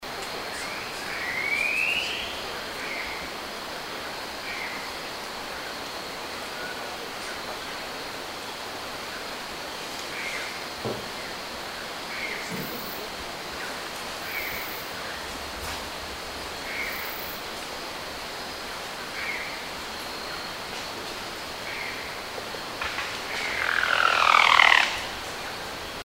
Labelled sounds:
Highland Guan (Penelopina nigra)
- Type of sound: call
- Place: Finca Patracinio, Retalhuleu, Guatemala
- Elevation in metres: 750
- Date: 2013-03-05 06:30
- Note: Recorded from the canopy tower where several were seen at the edge of primary forest. link: